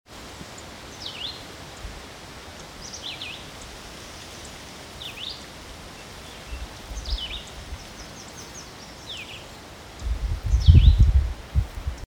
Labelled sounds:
Philadelphia Vireo (Vireo philadelphicus)
- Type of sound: song
- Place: Rene Brunelle Provincial Park, Moonbeam, Cochrane District, Ontario, Canada
- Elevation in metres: 240
- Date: 2022-06-27 13:00